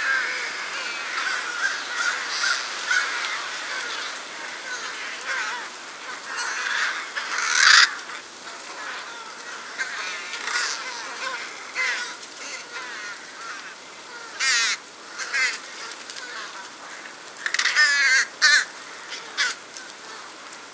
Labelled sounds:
American Crow (Corvus brachyrhynchos)
- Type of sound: call